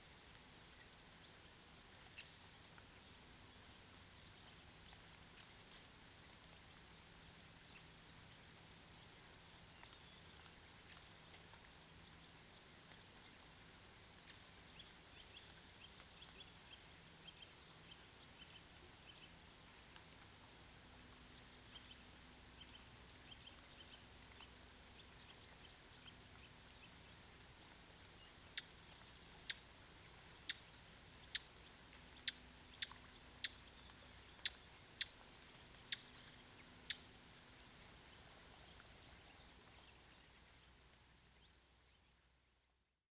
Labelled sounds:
Lesser Whitethroat (Curruca curruca)
- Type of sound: call